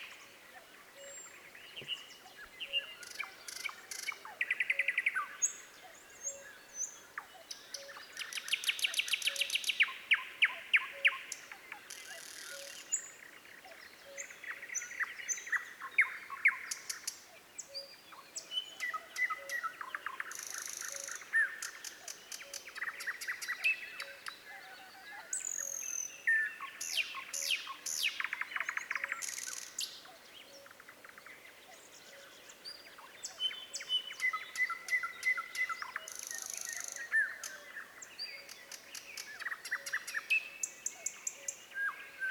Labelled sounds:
Thrush Nightingale (Luscinia luscinia)
- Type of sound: song